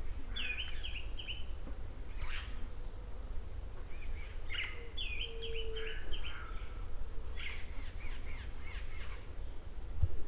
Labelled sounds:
Greenish Schiffornis (Schiffornis virescens)
- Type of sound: song